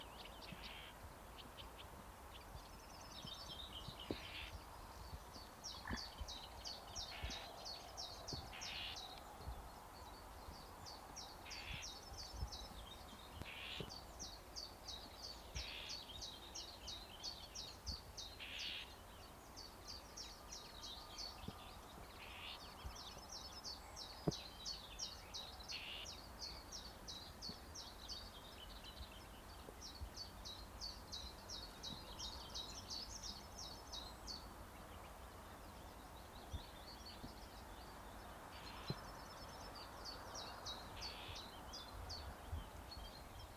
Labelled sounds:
Common Whitethroat (Curruca communis)
- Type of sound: call
- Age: adult
- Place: Arrondissement d'Abbeville (near Noyelles-sur-Mer), Somme, Hauts-de-France, France
- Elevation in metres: 10
- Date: 2022-05-28 10:17